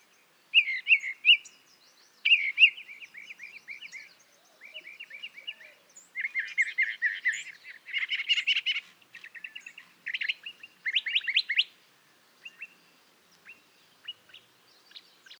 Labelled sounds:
Northern Mockingbird (Mimus polyglottos)
- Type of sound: song